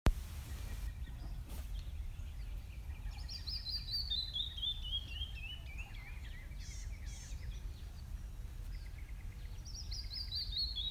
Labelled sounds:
Canyon Wren (Catherpes mexicanus)
- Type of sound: song
- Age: adult
- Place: Altadena, Los Angeles County, California, United States
- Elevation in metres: 1820
- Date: 2017-06-11 06:30
- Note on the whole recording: 2 Canyon Wrens. Unmodified recording. In a suburban neighborhood bordering the Angeles National Forest